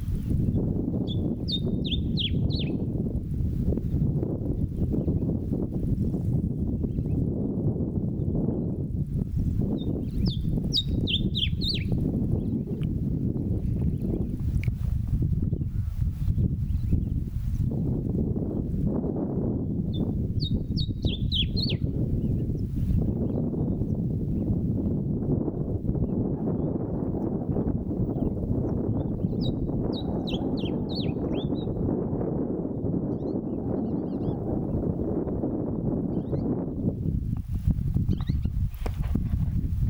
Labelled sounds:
Cape Bunting (Emberiza capensis)